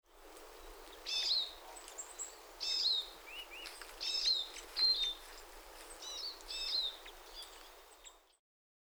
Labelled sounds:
Eurasian Siskin (Spinus spinus)
- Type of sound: flight call
- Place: Gmina Lipowiec Kościelny, mławski, mazowieckie, Poland
- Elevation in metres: 160
- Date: 2017-03-01 11:30